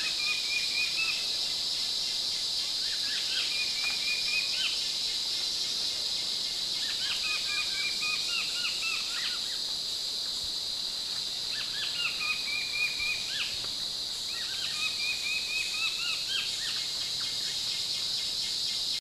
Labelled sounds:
Chestnut-rumped Babbler (Stachyris maculata)
- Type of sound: call